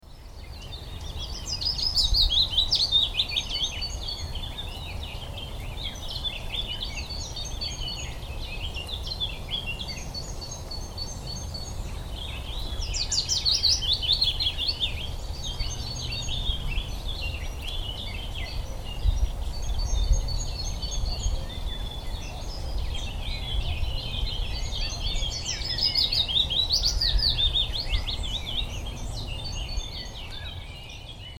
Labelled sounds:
Willow Warbler (Phylloscopus trochilus)
- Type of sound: song
- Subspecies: trochilus
- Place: Crassy, Divonne, Ain, France
- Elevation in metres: 460
- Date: 2012-05-18 10:00